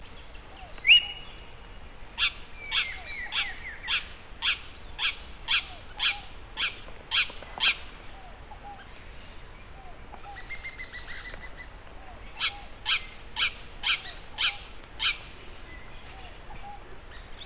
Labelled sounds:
Yellow Oriole (Icterus nigrogularis)
- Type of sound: call
- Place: Guadeloupe area, Lara, Venezuela
- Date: 2000-07-22 11:00
- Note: ID certainty 100%. (Archiv. tape 111 side A track 44 seq. A)